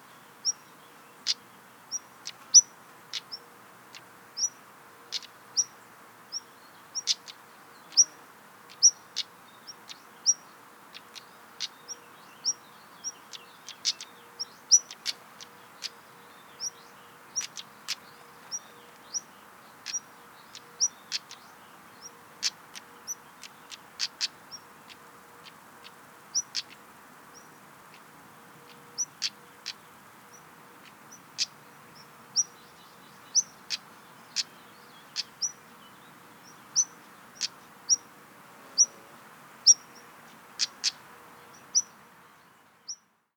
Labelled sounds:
European Stonechat (Saxicola rubicola)
- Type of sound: call